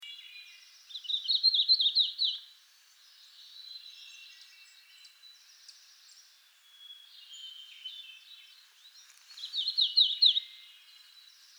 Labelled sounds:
Painted Whitestart (Myioborus pictus)
- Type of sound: duet
- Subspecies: pictus
- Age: adult
- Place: West Turkey Creek, Chiricahua Mtns, Cochise County, Arizona, United States
- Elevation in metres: 1900
- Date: 2020-07-01 08:48
- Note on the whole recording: two birds singing; the one I could see was singing while foraging about 10 m up in oaks and pines; they ended up in close proximity, seemingly peaceable, and I wondered if it was male and female both singing; interval altered at 2:01